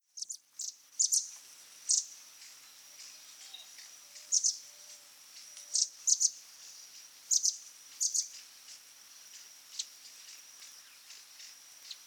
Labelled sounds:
Velvet-fronted Nuthatch (Sitta frontalis)
- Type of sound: call
- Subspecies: frontalis
- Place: Chitwan national park, central region, Nepal
- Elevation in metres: 180
- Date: 1987-01-14 13:00